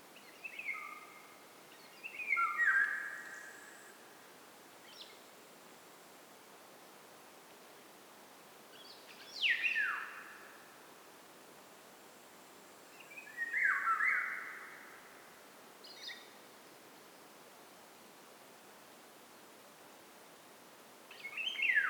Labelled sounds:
Eurasian Golden Oriole (Oriolus oriolus)